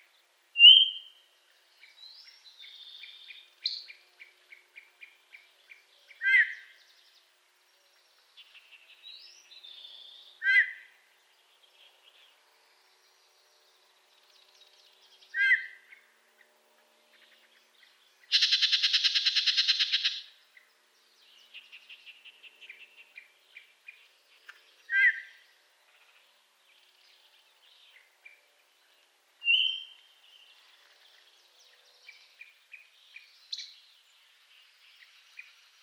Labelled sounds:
Yellow-breasted Chat (Icteria virens)
- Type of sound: song